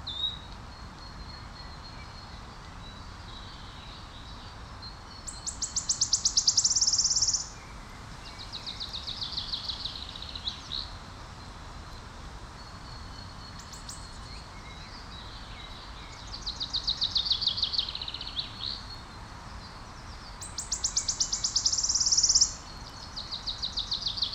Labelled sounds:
Wood Warbler (Phylloscopus sibilatrix)